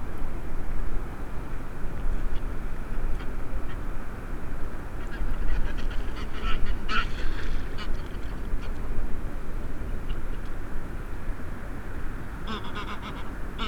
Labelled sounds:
Greylag Goose (Anser anser)